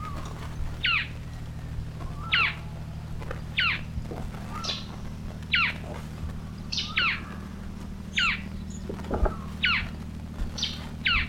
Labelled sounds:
Cherrie's Antwren (Myrmotherula cherriei)
- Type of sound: call
- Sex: male
- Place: Anavilhanas Archipelago, Amazonas, Brazil
- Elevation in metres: 10
- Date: 2016-05-14 08:00